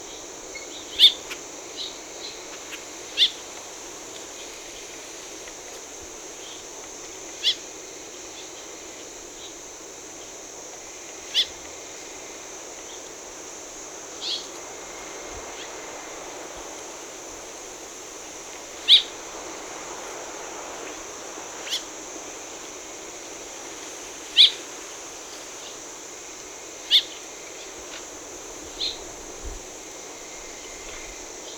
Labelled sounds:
White-breasted Woodswallow (Artamus leucorynchus)
- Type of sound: call
- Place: Fraser Island, Fraser Coast Regional, Queensland, Australia
- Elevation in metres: 20
- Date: 2016-12-26 12:30
- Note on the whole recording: Calls from a number of perched birds of varying ages